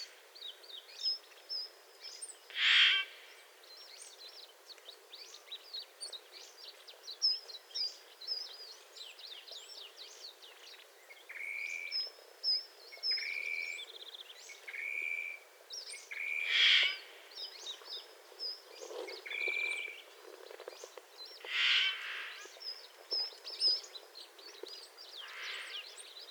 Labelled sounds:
White-collared Jay (Cyanolyca viridicyanus)